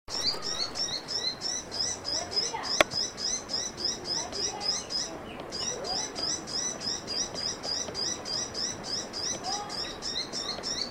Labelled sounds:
Anjouan Sunbird (Cinnyris comorensis)
- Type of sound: voices
- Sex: male
- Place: Moya, Comoros
- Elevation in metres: 420
- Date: 2014-12-11 14:00
- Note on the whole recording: Male in hedge at Moya Plage, calling to female; partly in glorious mono thanks to my malfunctioning Marantz PMD 661